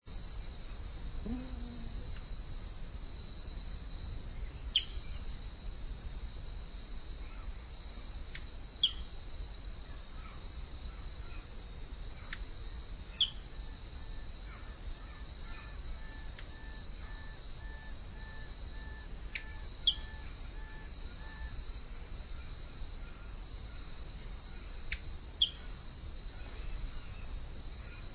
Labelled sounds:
Pearly-vented Tody-Tyrant (Hemitriccus margaritaceiventer)
- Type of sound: call, song
- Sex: female, male
- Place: Parque Nacional Chaco, Sargento Cabral Department, Chaco Province, Argentina
- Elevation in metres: 80
- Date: 1998-08-24 08:00
- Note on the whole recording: Calls and songs of one flycatcher. Undergrowth of native woodland. Not far from Laguna Yacaré, an oxbow lake